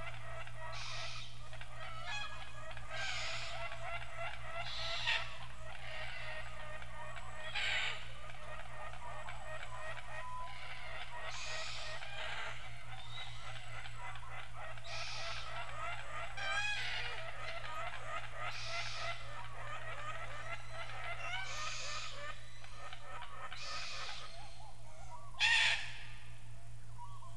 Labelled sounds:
Red-tailed Black Cockatoo (Calyptorhynchus banksii)
- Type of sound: call